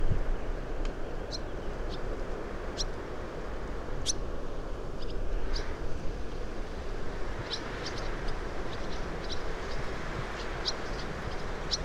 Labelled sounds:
Barn Swallow (Hirundo rustica)
- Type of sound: flight call
- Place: Derrynafinnia, County Cork, Ireland
- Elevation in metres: 0
- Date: 2021-06-26 08:00